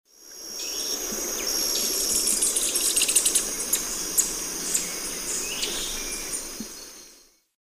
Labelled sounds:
Green-and-gold Tanager (Tangara schrankii)
- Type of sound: call
- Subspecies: schrankii
- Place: Napo: km 11.6 Narupa-Loreto road, Ecuador
- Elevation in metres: 1135